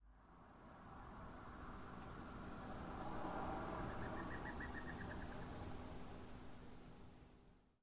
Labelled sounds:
Common Cuckoo (Cuculus canorus)
- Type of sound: nocturnal flight call
- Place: Villa Mattoni, TE, Italy
- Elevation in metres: 260
- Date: 2022-04-06 03:00
- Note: Farmland, night session with recorder on tripod, although it seems a rather distinctive call I have no idea about this one